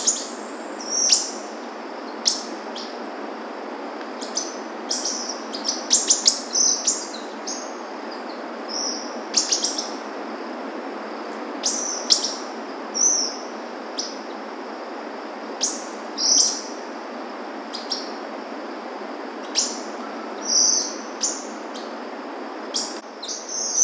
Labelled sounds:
Olive-green Tanager (Orthogonys chloricterus)